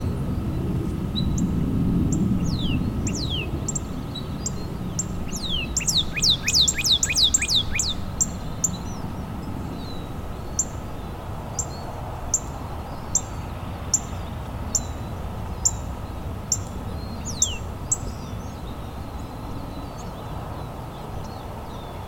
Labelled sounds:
Northern Cardinal (Cardinalis cardinalis)
- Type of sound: call, song
- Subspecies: superbus
- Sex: female, male
- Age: adult
- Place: Tanque Verde Wash at Wentworth Rd., Tucson, Pima County, Arizona, United States
- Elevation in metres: 800
- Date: 2020-01-29 08:30
- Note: Normalized to -3.0 dB peak in Audacity. Recorded on Zoom H5. Male singing from exposed perch on a willow in riparian habitat. Female was lower and partially hidden. She was calling and when the male began singing, her calls matched the rhythm of the male's phrases, contrapuntally